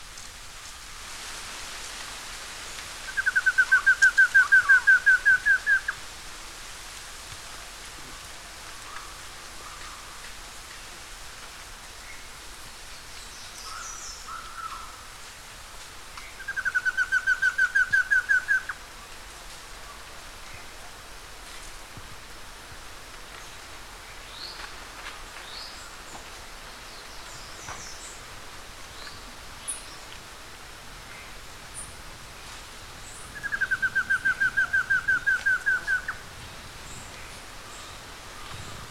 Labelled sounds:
Giant Antshrike (Batara cinerea)
- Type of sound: song
- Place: Intervales National Park, Sao Paulo, Brazil
- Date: 2004-08-06 08:30
- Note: ID certainty 100%. (Archiv. tape 331 side B track 43 seq. A)